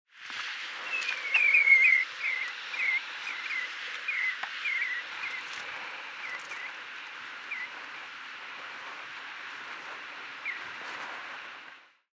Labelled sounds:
Tawny-throated Dotterel (Oreopholus ruficollis)
- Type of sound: call
- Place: Puerto Natales area, XII Región, Chile
- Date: 2018-12-16 09:00